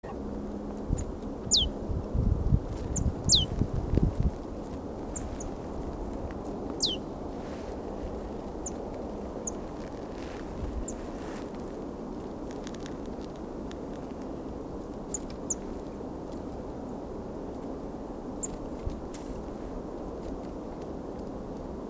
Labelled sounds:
Marsh Tit (Poecile palustris)
- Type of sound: call
- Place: Botanicheskiy sad (near Cheboksary), Gorod Cheboksary, Chuvashia Republic, Russian Federation
- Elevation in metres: 180
- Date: 2018-12-01 10:00